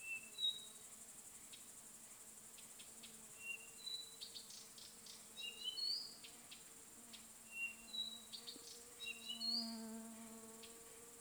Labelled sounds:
Blyth's Reed Warbler (Acrocephalus dumetorum)
- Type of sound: song